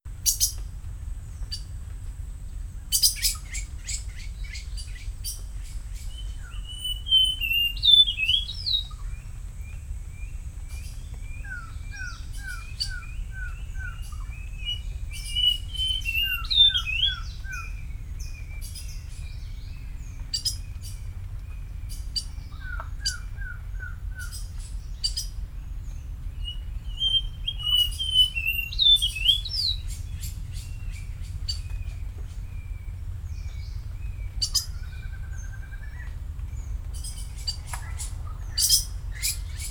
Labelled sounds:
Blue-black Grosbeak (Cyanoloxia cyanoides)
- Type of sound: call, song
- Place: Escobal Road, Colón, Panama
- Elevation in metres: 100
- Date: 2017-12-30 07:36
- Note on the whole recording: A pair of grosbeaks foraging and singing about 4 to 7 m from me